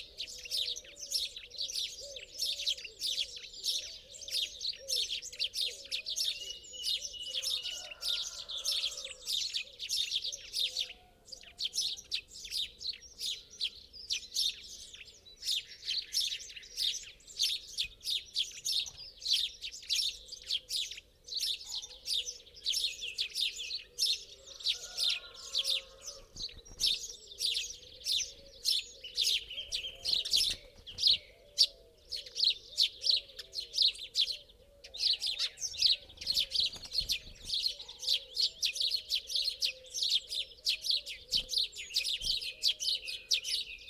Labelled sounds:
House Sparrow (Passer domesticus)
- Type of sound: call